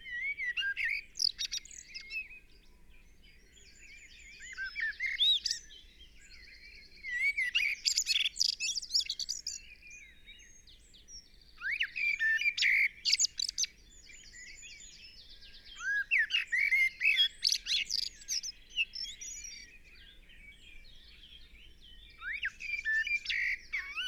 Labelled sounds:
Common Blackbird (Turdus merula)
- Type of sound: song